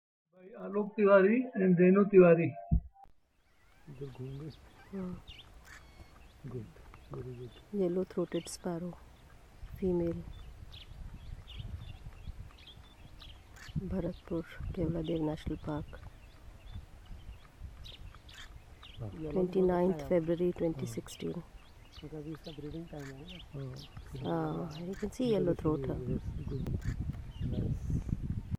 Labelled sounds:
Yellow-throated Sparrow (Gymnoris xanthocollis)
- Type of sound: call
- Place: Keoladeo National Park, Bharatpur, Rajasthan, India
- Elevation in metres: 170
- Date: 2016-02-29 09:26
- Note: It was early spring and time for pair formation. This was a female bird calling. Recording not modified. Other individuals calling in the background